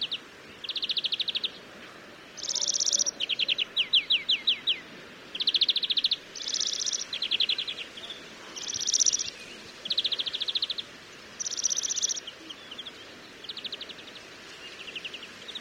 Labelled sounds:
European Greenfinch (Chloris chloris)